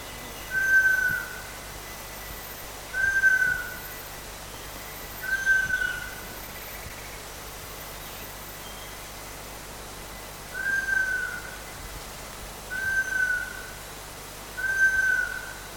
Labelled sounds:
Giant Pitta (Hydrornis caeruleus)
- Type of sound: song
- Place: U Trail, Khao Nor Chu Chi, Thailand
- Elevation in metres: 60
- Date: 1988-04-20 16:25